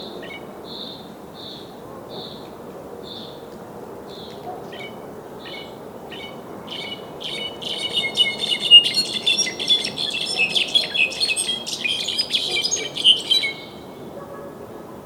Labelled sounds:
Brown-backed Solitaire (Myadestes occidentalis)
- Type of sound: song
- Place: Tepoztlán, Tepoztlán, Morelos, Mexico
- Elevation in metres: 1900
- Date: 2014-02-14 17:30
- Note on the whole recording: Calling from canopy of evergreen trees